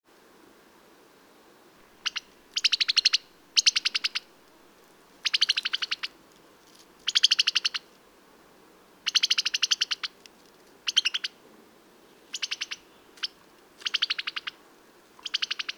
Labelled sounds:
Hazel Grouse (Tetrastes bonasia)
- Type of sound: alarm call
- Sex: female
- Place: Stora Fjällets naturreservat, Granvik, Karlsborg, Västra Götaland, Sweden
- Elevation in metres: 190
- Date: 2013-06-18 17:49